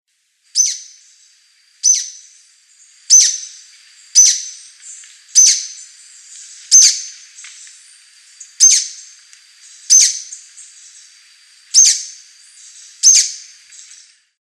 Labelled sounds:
Golden-crowned Flycatcher (Myiodynastes chrysocephalus)
- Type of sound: call
- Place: Santa Marta Lorenzo road, Magdalena 500 -, Colombia
- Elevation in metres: 2500
- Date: 1994-01-03 08:15